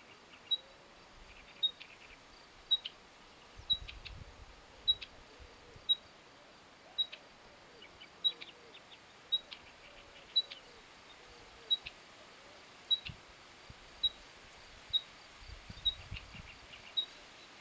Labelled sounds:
Bluethroat (Luscinia svecica)